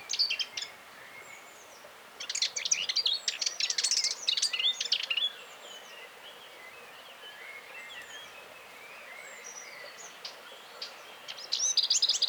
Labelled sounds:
Eastern Subalpine Warbler (Curruca cantillans)
- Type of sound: song